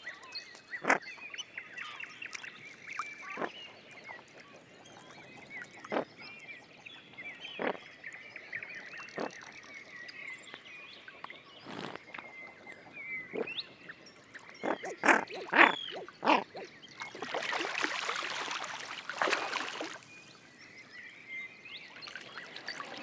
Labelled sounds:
Red-breasted Merganser (Mergus serrator)
- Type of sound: song